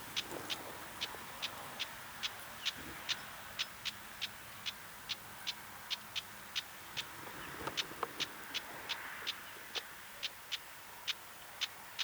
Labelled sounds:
Booted Warbler (Iduna caligata)